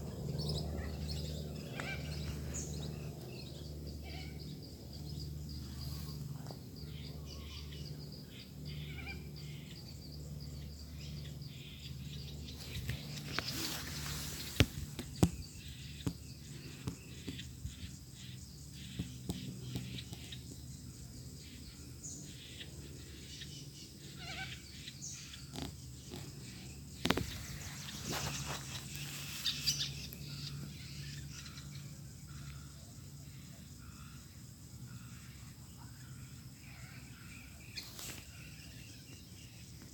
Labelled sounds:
Bar-breasted Honeyeater (Ramsayornis fasciatus)
- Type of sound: song